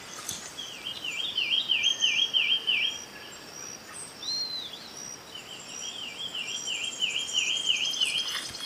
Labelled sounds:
Lemon-chested Greenlet (Hylophilus thoracicus)
- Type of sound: song
- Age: adult
- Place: Angra dos Reis - RJ, Brazil
- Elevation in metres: 240
- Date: 2021-09-26 9:27